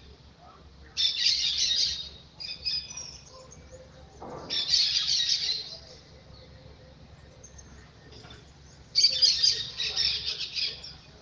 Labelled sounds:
White-winged Parakeet (Brotogeris versicolurus)
- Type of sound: call